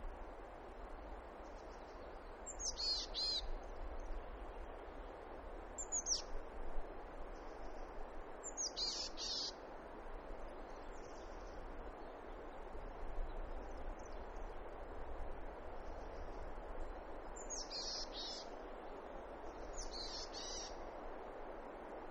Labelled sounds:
Boreal Chickadee (Poecile hudsonicus)
- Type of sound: call